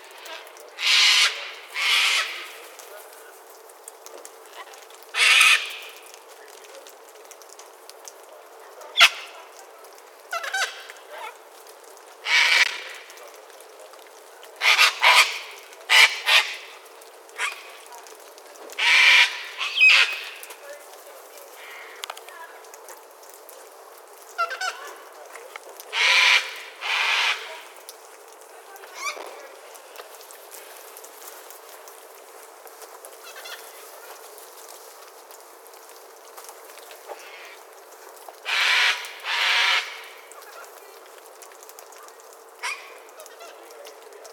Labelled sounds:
Sulphur-crested Cockatoo (Cacatua galerita)
- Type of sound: call